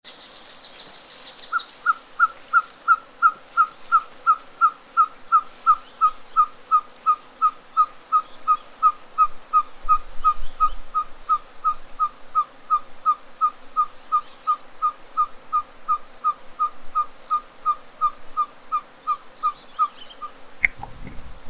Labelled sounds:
Ferruginous Pygmy Owl (Glaucidium brasilianum)
- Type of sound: song
- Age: adult
- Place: João Neiva, State of Espírito Santo, Brazil
- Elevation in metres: 360
- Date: 2019-02-09 09:30